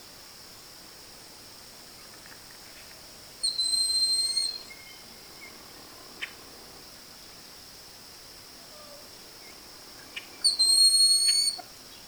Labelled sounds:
Broad-winged Hawk (Buteo platypterus)
- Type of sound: call
- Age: adult
- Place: Los Planes, Cabañas, La Paz Department, Honduras
- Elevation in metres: 1800
- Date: 2023-03-05 16:00